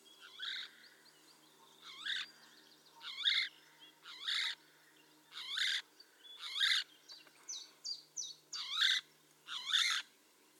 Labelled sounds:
Eurasian Jay (Garrulus glandarius)
- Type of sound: aberrant, call, flight call
- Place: Forêt Domaniale de Rambouillet (near Les Bréviaires), Yvelines, Île-de-France, France
- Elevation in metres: 170
- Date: 2021-04-08 08:00